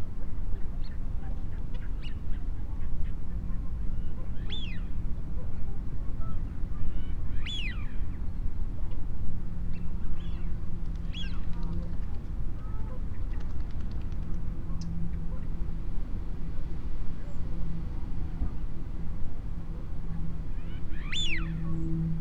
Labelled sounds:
Eurasian Wigeon (Mareca penelope)